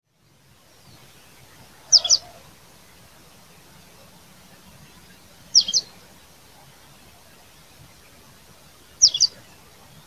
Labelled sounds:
White Wagtail (Motacilla alba)
- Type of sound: song
- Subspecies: alba
- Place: Piotitsa, Strelcha, Pazardzhik Province, Bulgaria
- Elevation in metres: 650
- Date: 2015-11-02 16:34